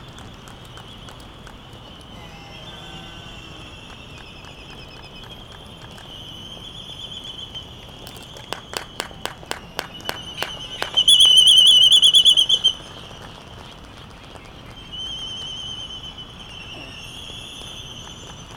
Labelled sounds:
Laysan Albatross (Phoebastria immutabilis)